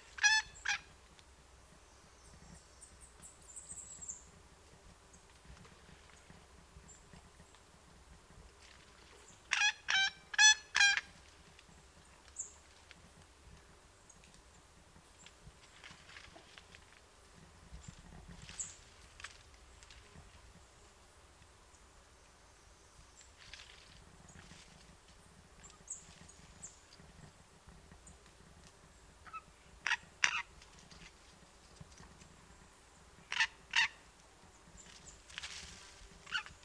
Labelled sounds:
Plate-billed Mountain Toucan (Andigena laminirostris)
- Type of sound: call